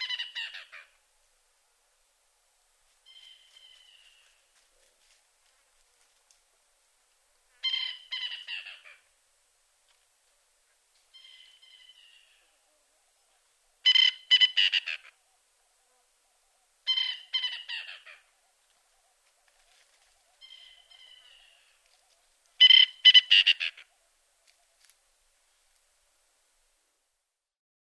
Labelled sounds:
White-throated Francolin (Campocolinus albogularis)
- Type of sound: song